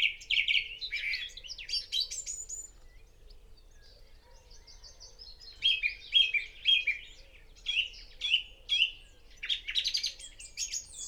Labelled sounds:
Song Thrush (Turdus philomelos)
- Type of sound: song